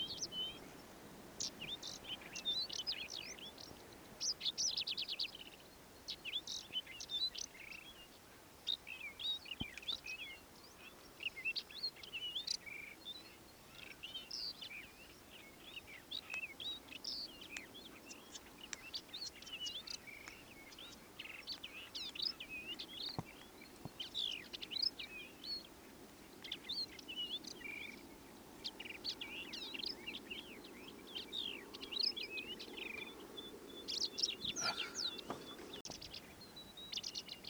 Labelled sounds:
Melodious Lark (Mirafra cheniana)
- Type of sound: call